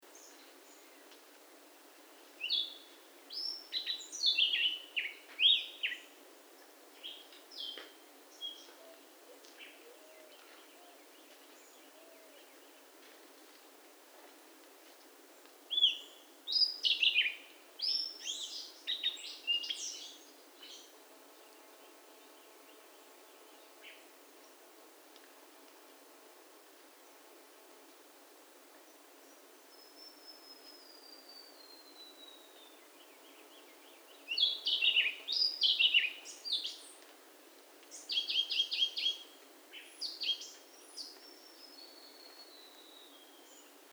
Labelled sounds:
Yellow-legged Thrush (Turdus flavipes)
- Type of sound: song
- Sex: male
- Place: Agulhas Negras (Puesto de Avanzada), Planalto, PN Itatiaia, Rio de Janeiro, Brazil
- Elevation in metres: 2000
- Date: 2017-02-08 16:30